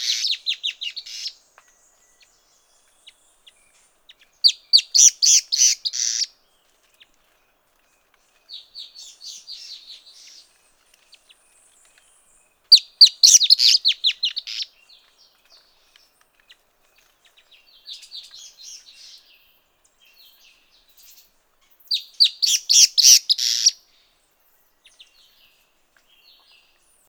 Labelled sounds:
Streak-headed Antbird (Drymophila striaticeps)